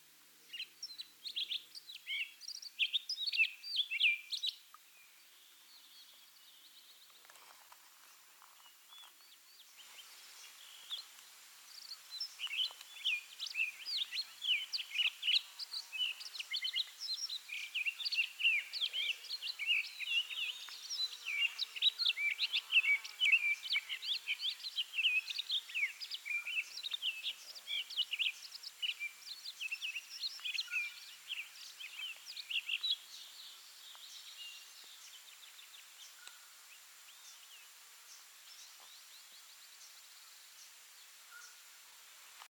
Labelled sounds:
Townsend's Solitaire (Myadestes townsendi)
- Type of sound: song